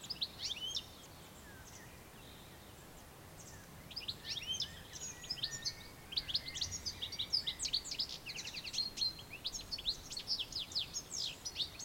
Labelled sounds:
European Goldfinch (Carduelis carduelis)
- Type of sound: song